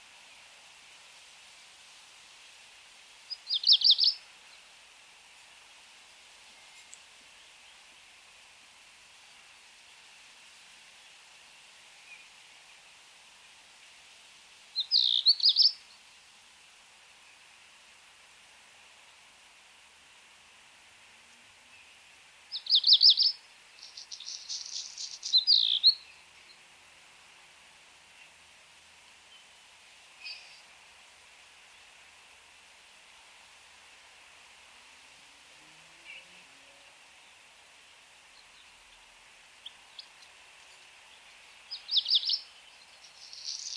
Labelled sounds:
Black Redstart (Phoenicurus ochruros)
- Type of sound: song